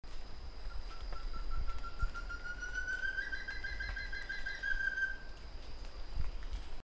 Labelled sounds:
Black-headed Antthrush (Formicarius nigricapillus)
- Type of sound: song
- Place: Reserva El Copal, Costa Rica
- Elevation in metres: 1050
- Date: 2010-02-20